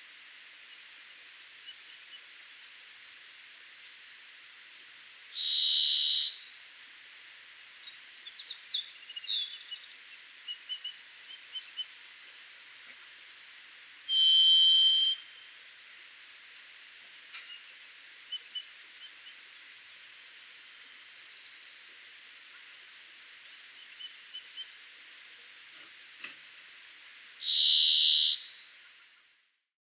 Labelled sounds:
Varied Thrush (Ixoreus naevius)
- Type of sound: song